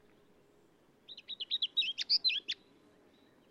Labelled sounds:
Hume's Whitethroat (Curruca althaea)
- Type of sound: song
- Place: Kashkadarya Province, Uzbekistan
- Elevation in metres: 1700
- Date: 2006-04-25